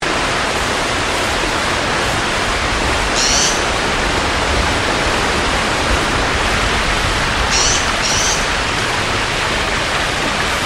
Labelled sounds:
Torrent-lark (Grallina bruijnii)
- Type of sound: call
- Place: Mile 50, Freeport, Papua, Indonesia
- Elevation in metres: 650
- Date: 1997-02-07 08:59